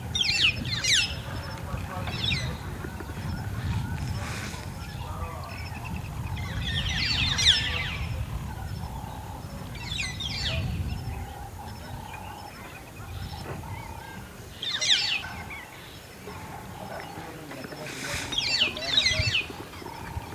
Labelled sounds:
White-headed Buffalo Weaver (Dinemellia dinemelli)
- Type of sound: begging call
- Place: Serengeti, Mara Region, Tanzania
- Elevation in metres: 1500
- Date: 2017-02-14 07:20
- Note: Natural vocalization from three juvenile birds chasing an adult around on the ground for food